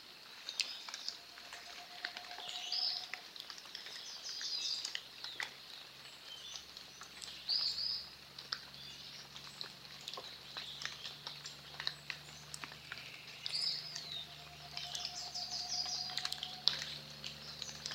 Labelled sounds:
Moustached Antpitta (Grallaria alleni)
- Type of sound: song